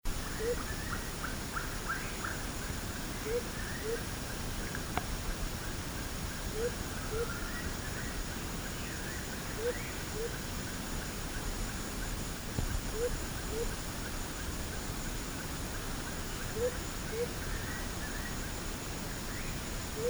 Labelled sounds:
Blue-capped Motmot (Momotus coeruliceps)
- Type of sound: song
- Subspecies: coeruliceps
- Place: Rancho Cielito, Tamaulipas, Mexico
- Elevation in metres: 140
- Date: 1991-08-02
- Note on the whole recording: Probably countersinging individuals